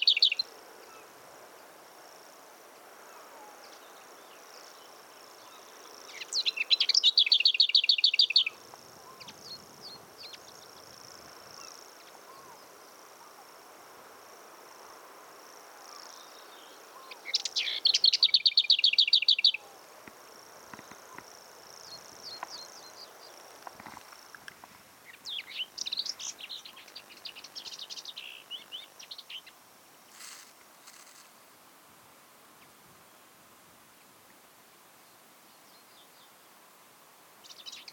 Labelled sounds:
Lesser Whitethroat (Curruca curruca)
- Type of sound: song